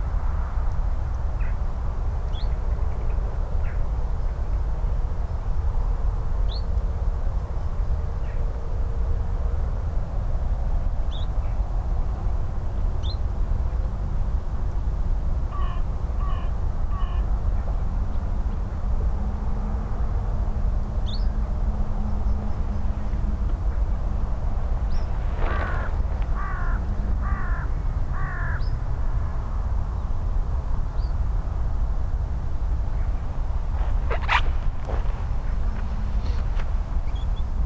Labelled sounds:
Common Chiffchaff (Phylloscopus collybita)
- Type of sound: call